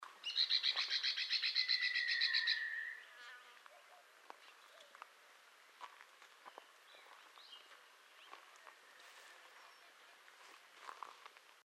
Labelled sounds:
Arizona Woodpecker (Leuconotopicus arizonae)
- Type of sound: call
- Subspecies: arizonae
- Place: Portal, Arizona, United States
- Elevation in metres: 1400
- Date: 2015-06-01 08:03
- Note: one rattle, 2nd recording of this individual